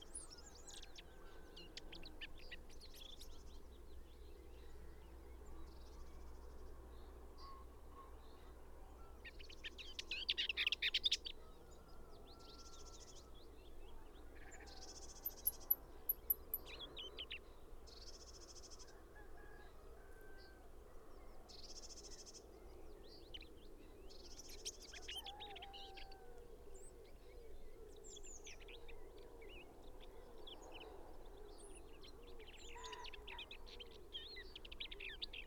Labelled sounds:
Lesser Whitethroat (Curruca curruca)
- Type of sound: song